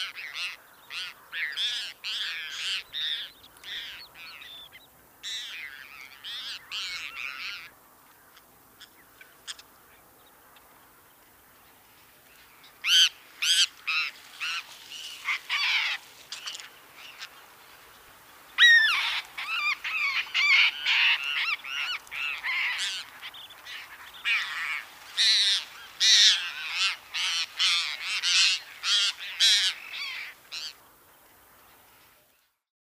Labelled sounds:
Bonaparte's Gull (Chroicocephalus philadelphia)
- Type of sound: flight call